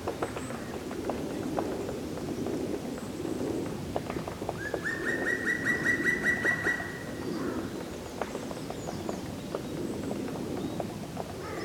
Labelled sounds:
Black Woodpecker (Dryocopus martius)
- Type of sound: call